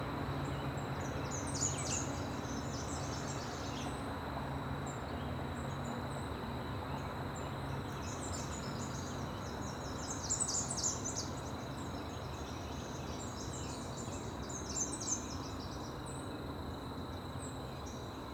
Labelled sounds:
Tennessee Warbler (Leiothlypis peregrina)
- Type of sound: call, flight call, song
- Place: 4 (near Shreveport), Caddo Parish, Louisiana. Stoner woods, south end., United States
- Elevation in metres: 50
- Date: 2014-04-20 08:34